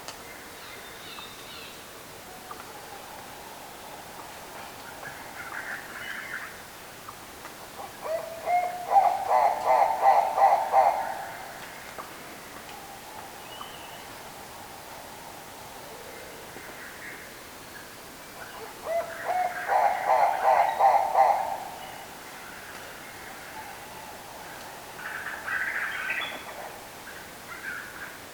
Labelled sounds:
Livingstone's Turaco (Tauraco livingstonii)
- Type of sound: song